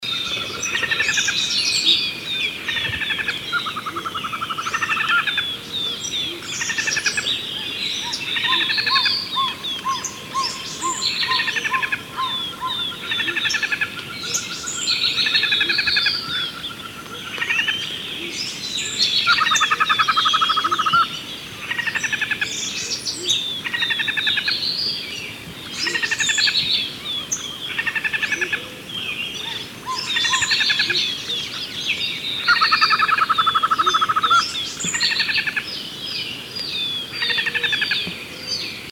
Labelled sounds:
Henna-hooded Foliage-gleaner (Clibanornis erythrocephalus)
- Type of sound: song
- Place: Loja: Tambo Negro 10 km E Macará, Ecuador
- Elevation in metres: 650
- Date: 1991-02-04 06:20